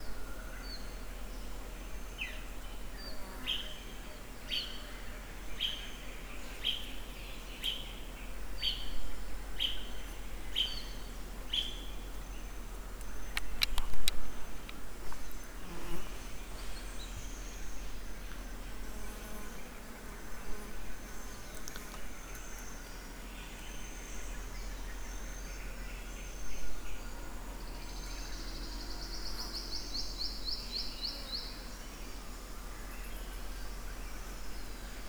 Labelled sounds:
Lesser Honeyguide (Indicator minor)
- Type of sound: song
- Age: adult
- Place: Sembe ETIC office, Congo (Brazzaville)
- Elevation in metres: 480
- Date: 2023-06-17 07:30
- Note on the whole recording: Thick-billed honeyguide Indicator minor conirostris. No filter, only increased volume. Bird in mid story of degraded forest. Clear morning